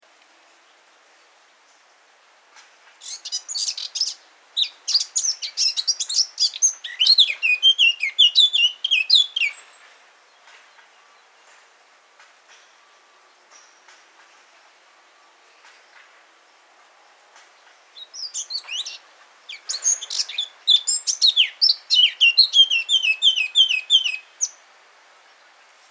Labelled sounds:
Eurasian Blackcap (Sylvia atricapilla)
- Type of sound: song
- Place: Montpellier, Hérault, Languedoc-Roussillon, France
- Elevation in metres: 60
- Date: 2015-08-03 10:03
- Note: One of several Eurasian Blackcaps singing along Le Lez River